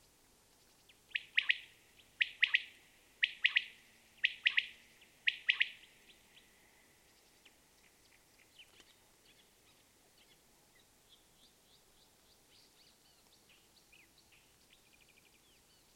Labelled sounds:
Common Quail (Coturnix coturnix)
- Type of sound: song
- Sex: male
- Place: Ramby, Trögden, Uppland, Sweden
- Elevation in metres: 20
- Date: 2016-07-06 00:30
- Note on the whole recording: SNR 59dB(ISO/ITU) SNR ≤ 61dB